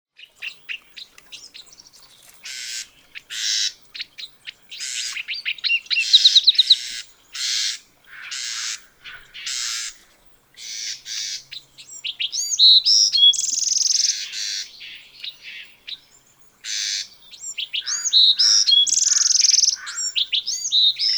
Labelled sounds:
Bewick's Wren (Thryomanes bewickii)
- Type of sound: call, song, various calls
- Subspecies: calophonus
- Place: United States Brier, WA, United States
- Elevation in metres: 88
- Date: 2010-08-15 14:10